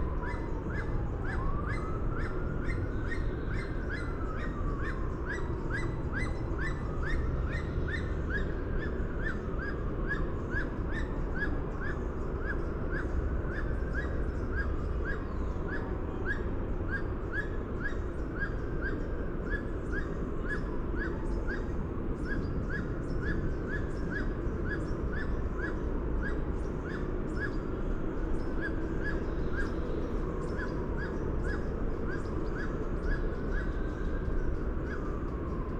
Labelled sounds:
Andean Guan (Penelope montagnii)
- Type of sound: alarm call